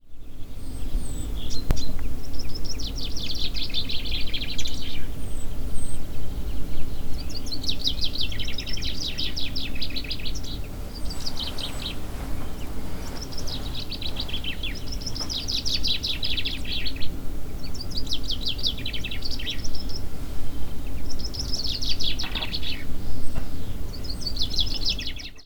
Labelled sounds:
Common Chaffinch (Fringilla coelebs)
- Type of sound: song
- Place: Candriai, Italy
- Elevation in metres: 1000
- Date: 2015-03-07 07:00